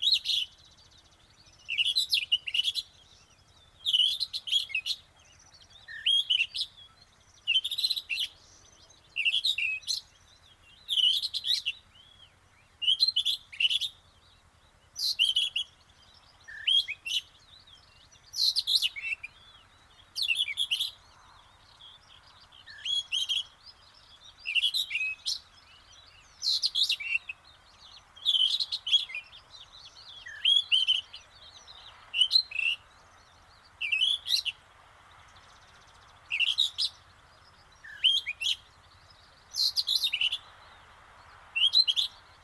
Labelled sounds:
Rufous-tailed Scrub Robin (Cercotrichas galactotes)
- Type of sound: song